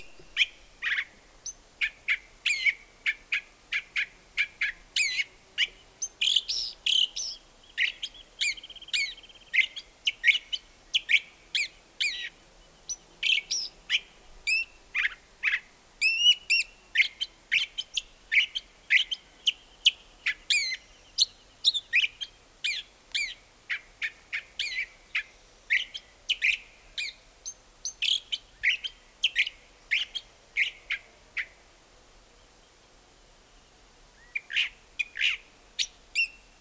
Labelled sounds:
California Thrasher (Toxostoma redivivum)
- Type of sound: song
- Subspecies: sonomae
- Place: Blue Ridge Road, Solano County, California, United States
- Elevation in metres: 800
- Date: 2017-05-05 06:30